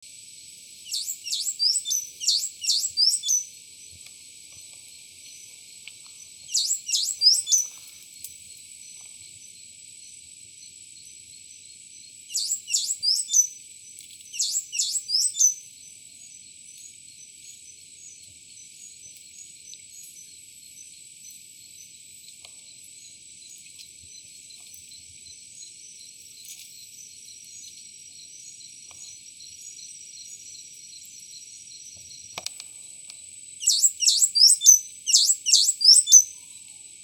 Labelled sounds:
Cinnamon-throated Hermit (Phaethornis nattereri)
- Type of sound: song
- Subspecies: maranhaoensis
- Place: Açailândia, Açailândia, Maranhão, Brazil
- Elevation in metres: 240
- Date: 2019-01-25 05:30